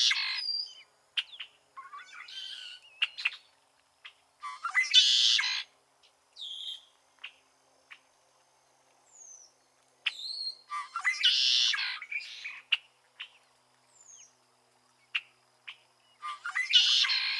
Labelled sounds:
Red-winged Blackbird (Agelaius phoeniceus)